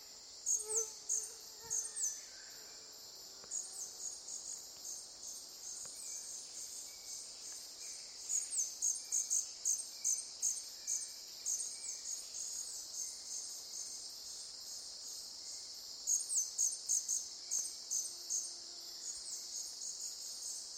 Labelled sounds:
Rufous-tailed Hummingbird (Amazilia tzacatl)
- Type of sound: song